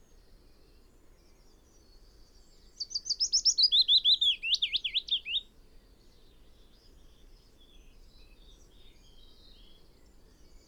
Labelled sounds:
Willow Warbler (Phylloscopus trochilus)
- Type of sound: song